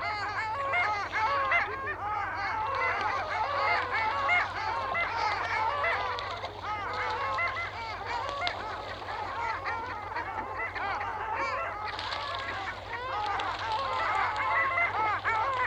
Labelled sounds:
Long-tailed Duck (Clangula hyemalis)
- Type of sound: song